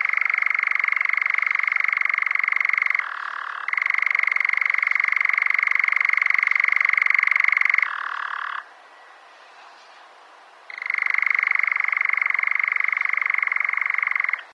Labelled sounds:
European Nightjar (Caprimulgus europaeus)
- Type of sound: song